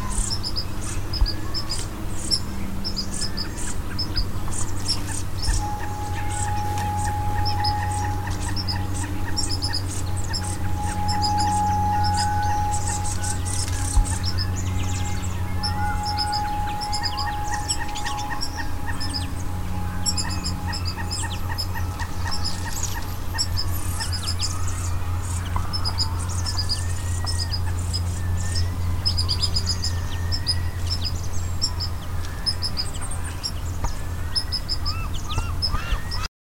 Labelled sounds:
American Goldfinch (Spinus tristis)
- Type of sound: begging call
- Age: nestling
- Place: Rocky Point Bird Observatory, Metchosin, Vancouver Island, BC, Canada
- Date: 2012-07-24 08:00